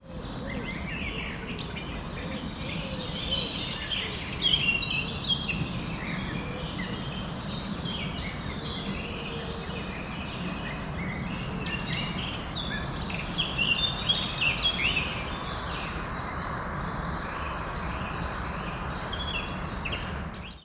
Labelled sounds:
Spotted Flycatcher (Muscicapa striata)
- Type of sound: song
- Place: Berlin, Berlin, Germany
- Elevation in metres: 70
- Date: 2015-05-01 00:00